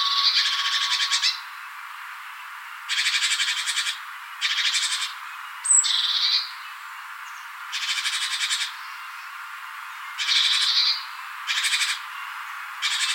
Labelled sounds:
Great Tit (Parus major)
- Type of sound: alarm call